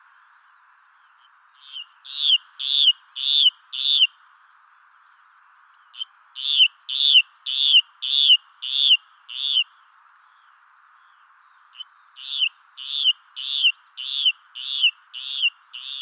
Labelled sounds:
Javan Bush Warbler (Locustella montis)
- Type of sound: song
- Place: Licin, Kabupaten Banyuwangi, Jawa Timur, Indonesia
- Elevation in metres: 1900
- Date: 2017-06-24 07:00